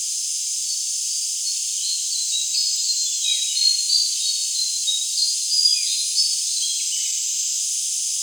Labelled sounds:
Andaman Bulbul (Brachypodius fuscoflavescens)
- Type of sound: song
- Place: Chidiya Tapu, end of hill at Symphony Samdura lodging, along road, South Andaman, India
- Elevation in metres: 45
- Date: 2022-03-13 14:05